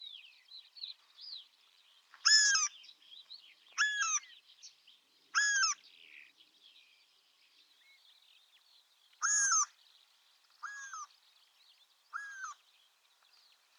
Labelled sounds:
Great Spotted Cuckoo (Clamator glandarius)
- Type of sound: call, song, clear calls
- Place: Campo de Belchite (near Codo), Zaragoza, Aragon, Spain
- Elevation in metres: 260
- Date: 2022-05-18 06:00